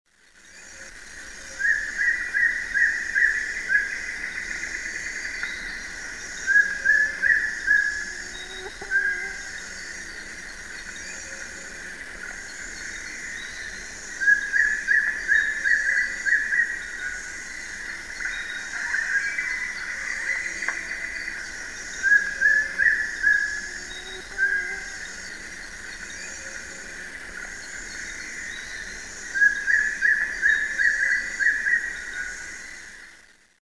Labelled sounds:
Wing-barred Piprites (Piprites chloris)
- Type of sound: song
- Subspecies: tschudii
- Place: Sucumbíos: 'Sacha Lodge', n bank Río Napo, Ecuador
- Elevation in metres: 220